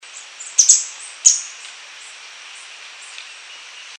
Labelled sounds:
Scaly-throated Foliage-gleaner (Anabacerthia variegaticeps)
- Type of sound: call
- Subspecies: temporalis
- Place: Tandayapa Bird Lodge, Tandayapa Valley, Pichincha, Ecuador
- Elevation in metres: 1770
- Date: 2005-12-11 15:15